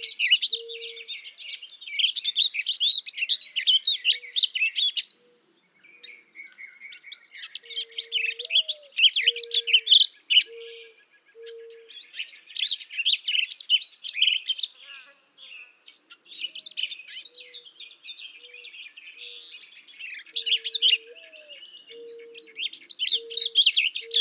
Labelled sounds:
Warbling Vireo (Vireo gilvus)
- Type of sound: song